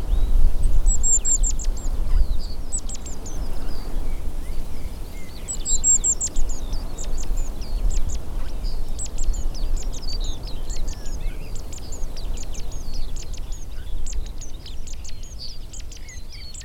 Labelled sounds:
Long-tailed Tit (Aegithalos caudatus)